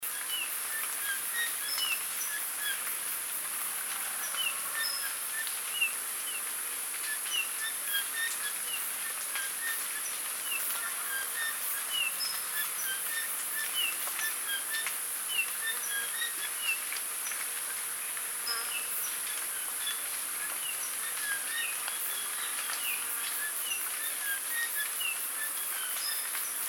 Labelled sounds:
White-starred Robin (Pogonocichla stellata)
- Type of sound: call
- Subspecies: helleri
- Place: Taita Hills, Ngangao Forest, Kenya
- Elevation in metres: 1800
- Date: 2018-12-01 10:45